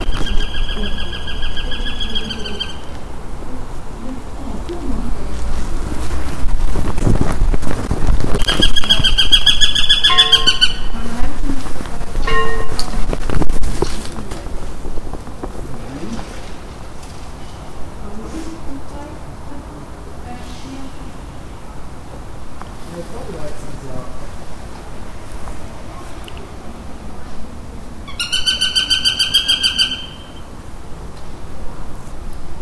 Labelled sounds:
Eurasian Sparrowhawk (Accipiter nisus)
- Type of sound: alarm call
- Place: Unstrut-Hainich-Kreis (near Bad Langensalza), Thüringen, Germany
- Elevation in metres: 190
- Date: 2015-11-22 15:30
- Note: Bird was sitting in a tree in the inner city of Bad Langensalza (you can listen to cinema visitors and the church bells in the background). The calls were triggered by nearby roosting Long Eared Owls